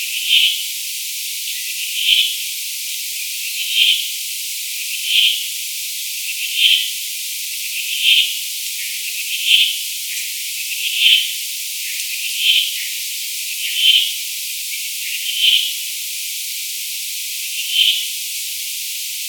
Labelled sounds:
Dark Batis (Batis crypta)
- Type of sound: song